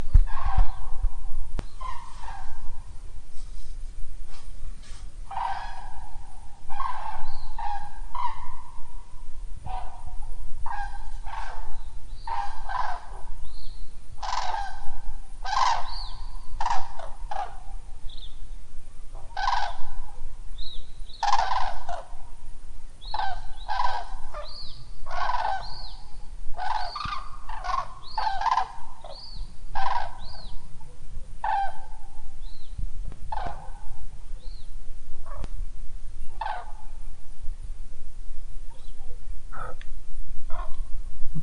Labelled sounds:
Common Crane (Grus grus)
- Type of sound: flight call
- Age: juvenile
- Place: Gmina Urszulin (near Zastawie, Gmina Urszulin), Włodawa County, Lublin Voivodeship, Poland
- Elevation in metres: 170
- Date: 2015-08-30 20:30
- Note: Small group of birds reaching the dormitory